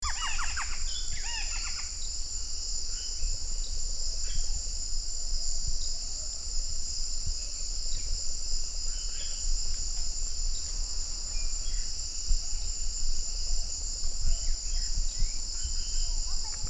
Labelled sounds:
Biak Paradise Kingfisher (Tanysiptera riedelii)
- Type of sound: call
- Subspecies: riedelii
- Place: Biak, Indonesia
- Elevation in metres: 60
- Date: 2018-07-01